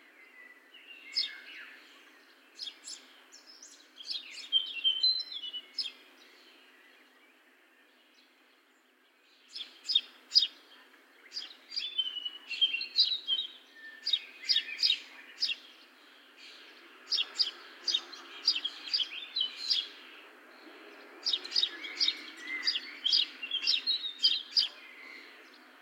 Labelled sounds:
House Sparrow (Passer domesticus)